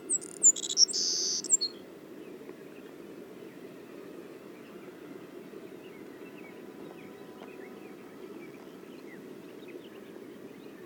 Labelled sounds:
Savannah Sparrow (Passerculus sandwichensis)
- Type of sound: song